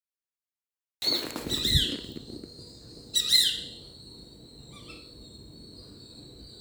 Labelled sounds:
Shikra (Accipiter badius)
- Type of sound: call
- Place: IISc Bangalore, India
- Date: 2023-08-28 07:00